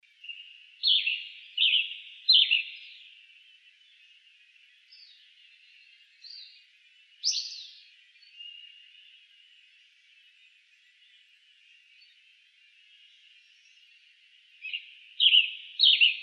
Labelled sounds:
Western Tanager (Piranga ludoviciana)
- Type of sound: song
- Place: Yard Creek Provincial Park, W of Revelstoke, British Columbia, Canada
- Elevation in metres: 400
- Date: 2014-06-29 04:36